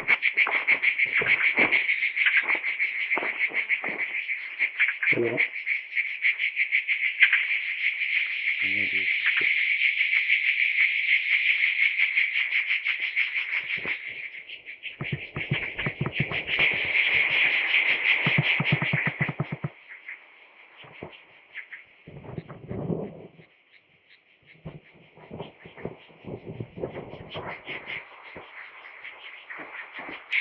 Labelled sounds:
European Roller (Coracias garrulus)